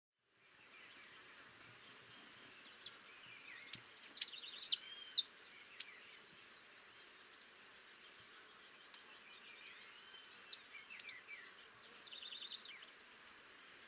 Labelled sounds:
Saffron Finch (Sicalis flaveola)
- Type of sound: call and song
- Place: Miramar east side, Córdoba, Argentina
- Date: 2013-10-27 11:00
- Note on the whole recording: Also: Black-capped Wabling finch